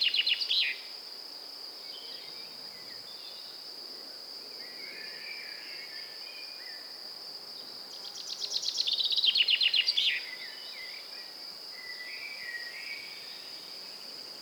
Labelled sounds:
Common Chaffinch (Fringilla coelebs)
- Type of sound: song